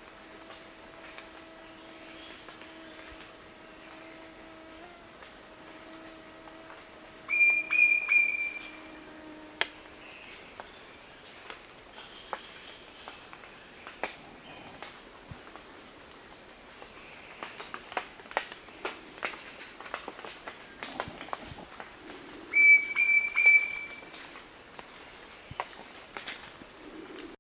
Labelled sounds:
Ringed Woodpecker (Celeus torquatus)
- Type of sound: call